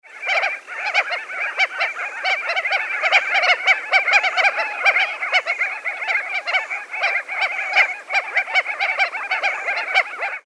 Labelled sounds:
Black-necked Stilt (Himantopus mexicanus)
- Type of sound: call
- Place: Campo Maria, Hayes, Paraguay
- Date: 2001-05-26